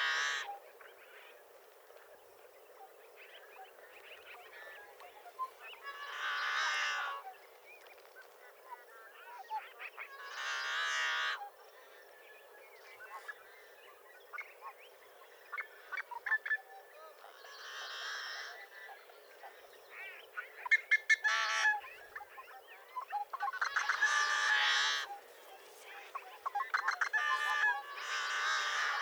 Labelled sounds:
Yellow-headed Blackbird (Xanthocephalus xanthocephalus)